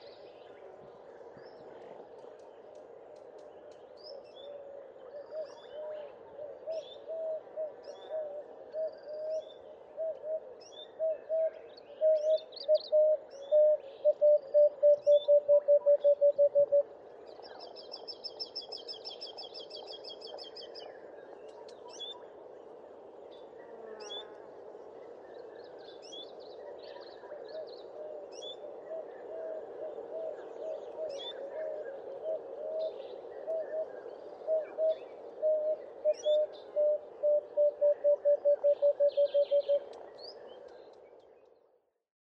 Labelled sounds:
Emerald-spotted Wood Dove (Turtur chalcospilos)
- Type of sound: song